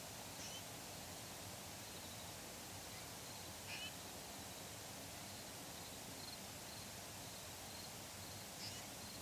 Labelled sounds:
Trumpeter Finch (Bucanetes githagineus)
- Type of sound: flight call, nocturnal flight call
- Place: Province de Boulemane, Fès-Meknès, Morocco
- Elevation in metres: 950
- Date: 2020-05-19 03:15